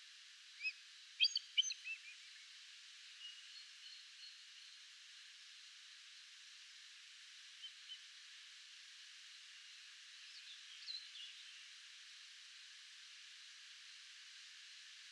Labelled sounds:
Common Black Hawk (Buteogallus anthracinus)
- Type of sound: call